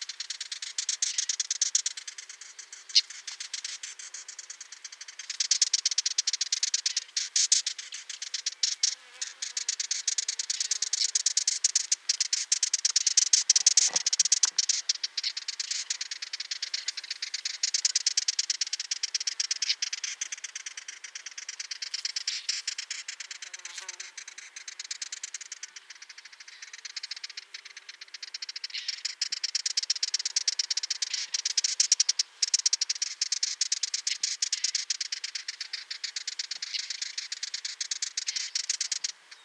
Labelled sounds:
Dartford Warbler (Curruca undata)
- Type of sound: alarm call